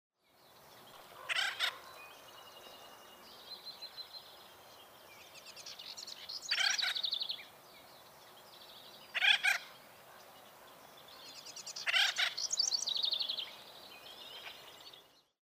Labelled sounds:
Acorn Woodpecker (Melanerpes formicivorus)
- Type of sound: call
- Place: Hollenbeck Canyon Trail, Jamul, San Diego County, California, United States
- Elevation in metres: 240
- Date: 2012-03-21 11:25